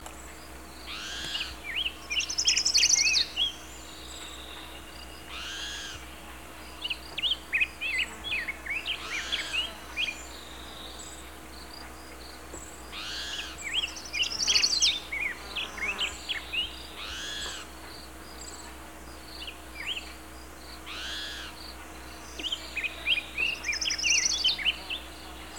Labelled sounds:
Colima Warbler (Leiothlypis crissalis)
- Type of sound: song
- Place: Cola de Caballo area, Nuevo Leon, Mexico
- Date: 2000-05-30 07:00
- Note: ID certainty 100%. (Archiv. tape 101 side B track 9 seq. A)